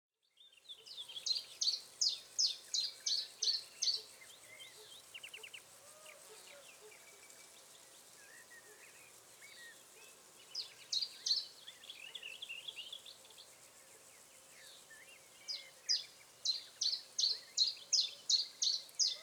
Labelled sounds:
Common Chiffchaff (Phylloscopus collybita)
- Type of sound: song
- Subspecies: menzbieri
- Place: Darkesh, Maneh Va Samalqan, North Khorasan Province, Iran
- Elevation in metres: 1400
- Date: 2022-04-29 15:30